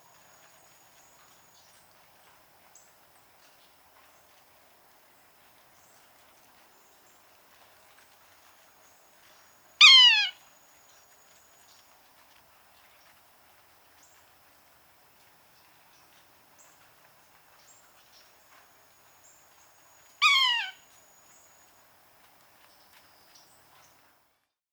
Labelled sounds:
Yellow-bellied Sapsucker (Sphyrapicus varius)
- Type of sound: call